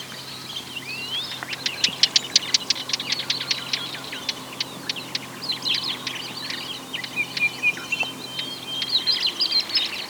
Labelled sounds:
Subalpine Warbler (Sylvia cantillans)
- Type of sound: alarm call, call
- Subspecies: iberiae
- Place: Leucate, Aude, Languedoc-Roussillon, France
- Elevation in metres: 40
- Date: 2018-04-21 07:00